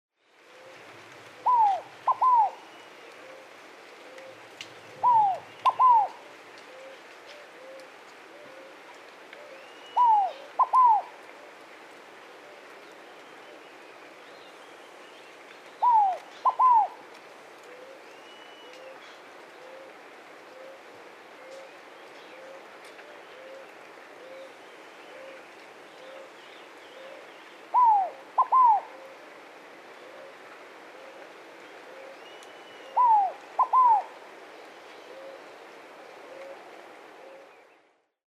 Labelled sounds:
Scaled Dove (Columbina squammata)
- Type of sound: song
- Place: Sinop, cortado, Mato Grosso, Brazil
- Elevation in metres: 300
- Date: 2016-08-02 12:00